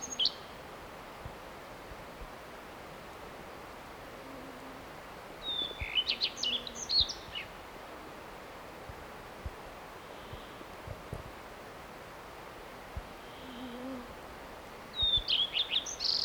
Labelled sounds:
Common Redstart (Phoenicurus phoenicurus)
- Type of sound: song